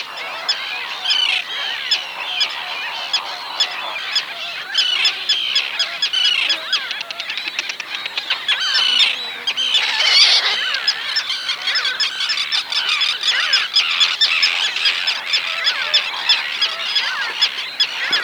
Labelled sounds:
Common Tern (Sterna hirundo)
- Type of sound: call, flight call
- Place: Lansargues, Hérault, Occitanie, France
- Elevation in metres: 0
- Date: 2017-07-22 20:00
- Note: Chasing a Black-headed gull